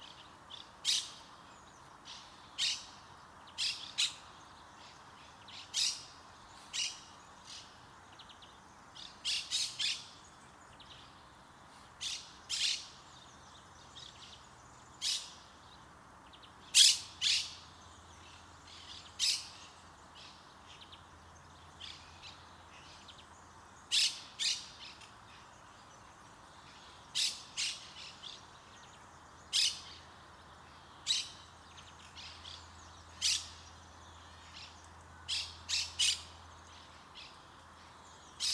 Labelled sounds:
Monk Parakeet (Myiopsitta monachus)
- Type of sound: call